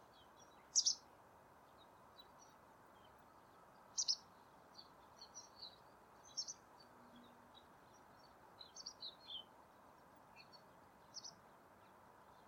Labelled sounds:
White Wagtail (Motacilla alba)
- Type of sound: alarm call
- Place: Estuario do Tejo, Vila Franca de Xira, Lisboa, Portugal
- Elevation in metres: 0
- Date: 2020-01-17 10:00